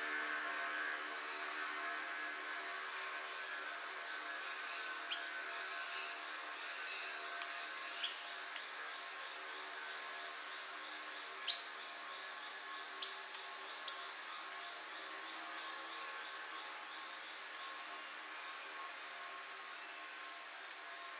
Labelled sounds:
Yellow-olive Flatbill (Tolmomyias sulphurescens)
- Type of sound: song